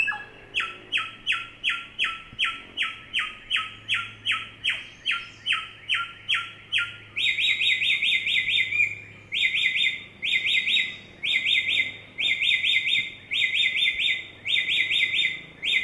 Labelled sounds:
Bare-throated Whistler (Pachycephala nudigula)
- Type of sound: song